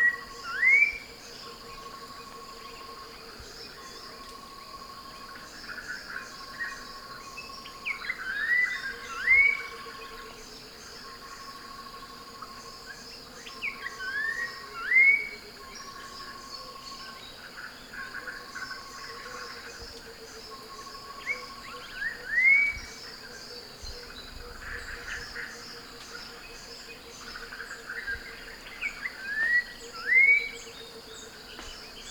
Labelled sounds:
Tanzanian Illadopsis (Illadopsis distans)
- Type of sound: song